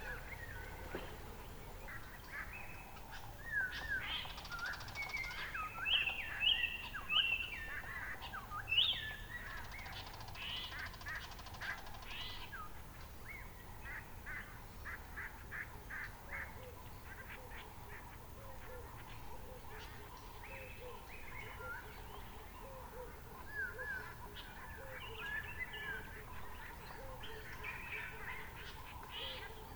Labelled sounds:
Collared Palm Thrush (Cichladusa arquata)